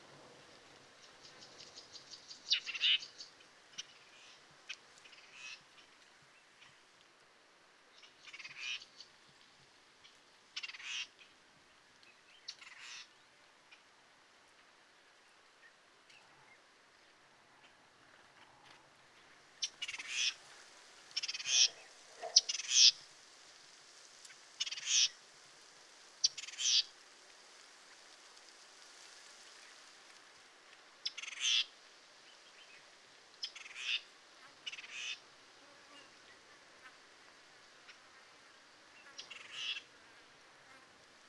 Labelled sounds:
White-winged Black Tit (Melaniparus leucomelas)
- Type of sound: song